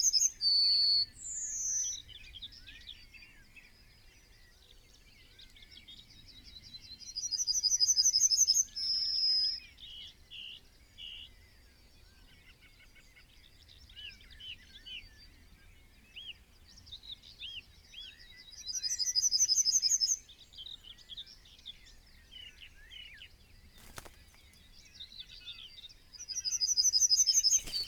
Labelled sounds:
Yellowhammer (Emberiza citrinella)
- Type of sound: song